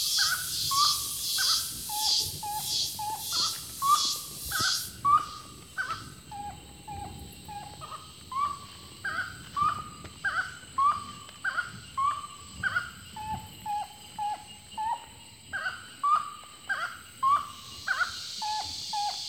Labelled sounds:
Grey-cowled Wood Rail (Aramides cajaneus)
- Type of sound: song